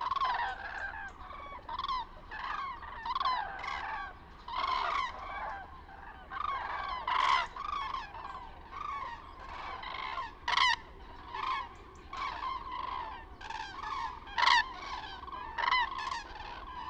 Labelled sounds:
Common Crane (Grus grus)